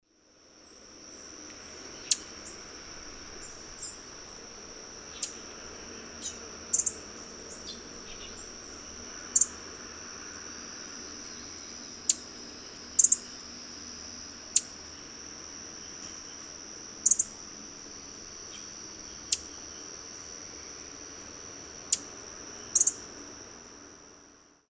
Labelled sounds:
Ashy-throated Bush Tanager (Chlorospingus canigularis)
- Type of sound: call
- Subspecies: paulus
- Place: El Oro: Reserva Buenaventura 9 km WNW Piñas, Ecuador
- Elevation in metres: 900
- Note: Moore et al. 2013: Bird Sounds of Ecuador DVD Double call presumably also this species